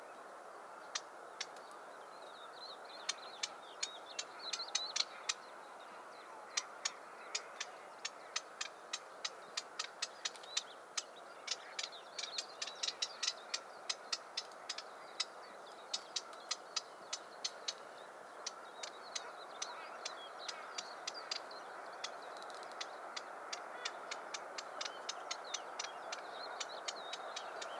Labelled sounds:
Moustached Warbler (Acrocephalus melanopogon)
- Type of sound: call
- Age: adult
- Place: Baix Ebre (near Riumar), Tarragona, Catalunya, Spain
- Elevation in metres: 0
- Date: 2024-02-18 08:00